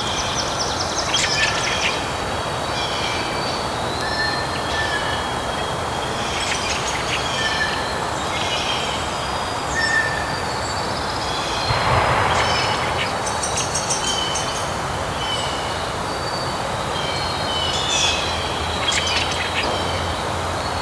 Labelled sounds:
Rusty Blackbird (Euphagus carolinus)
- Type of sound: song